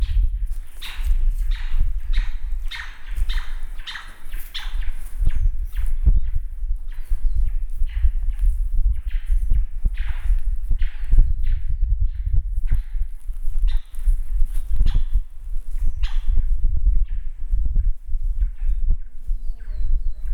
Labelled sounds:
Crested Coua (Coua cristata)
- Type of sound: song
- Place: Ankarafantsika National Park, Boeny, Mahajanga Province, Madagascar
- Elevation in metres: 150
- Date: 2018-10-13 15:46